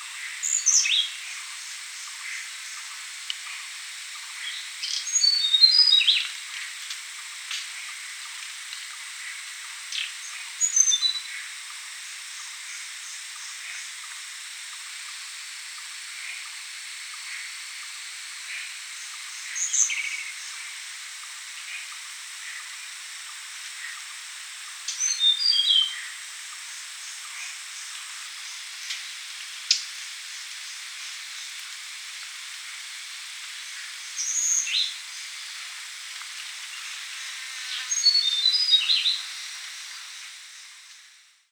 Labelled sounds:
Hill Blue Flycatcher (Cyornis whitei)
- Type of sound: song